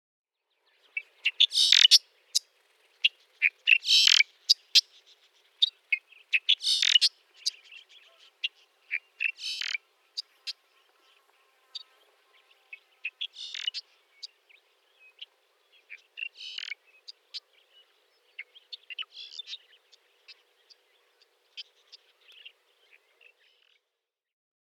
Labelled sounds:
Brown Songlark (Cincloramphus cruralis)
- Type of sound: song
- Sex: male
- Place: Paroo Darling National Park, New South Wales, Australia
- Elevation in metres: 120
- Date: 2020-09-02 08:30